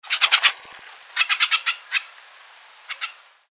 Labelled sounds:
South American Snipe (Gallinago paraguaiae)
- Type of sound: call
- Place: Saladillo, Buenos Aires, Argentina